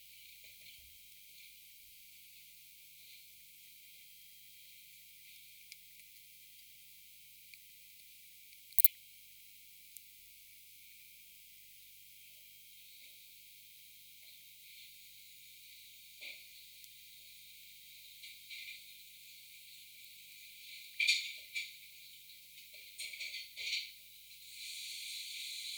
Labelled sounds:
Cyprian Plump Bush-cricket (Isophya mavromoustakisi)
- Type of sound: calling song